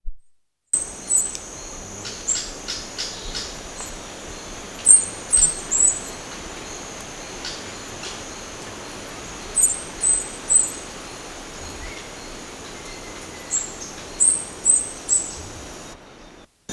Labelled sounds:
Bar-breasted Piculet (Picumnus aurifrons)
- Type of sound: call
- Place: Noel Kempff Mercado National Park, Huanchaca Dos, Bolivia
- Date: 2002-11-10 16:57
- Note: Perch height 4 m. Distance to mike: 15 m. single bird giving series of high-pitched call notes. Habitat: Evergreen lowland forest, Gallery forest. Ref: NKM06B445